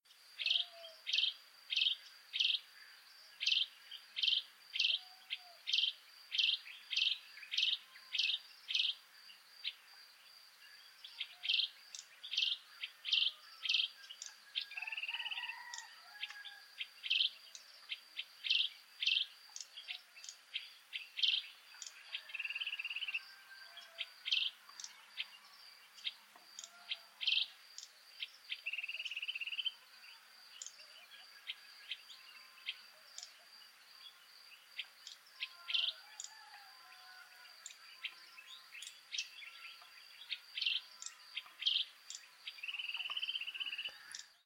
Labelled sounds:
Senegal Eremomela (Eremomela pusilla)
- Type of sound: song
- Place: Campement Kangaba, Koulikoro, Mali
- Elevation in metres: 400
- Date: 2016-01-10 07:00
- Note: "Dawn song"